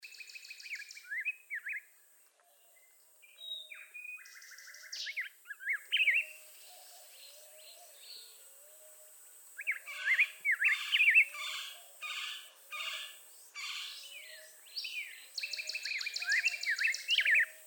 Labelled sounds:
Yellow Grosbeak (Pheucticus chrysopeplus)
- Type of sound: song
- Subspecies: dilutus
- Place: Arroyo Uvalama, Álamos, Sonora, Mexico
- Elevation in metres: 400
- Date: 2018-07-19 07:15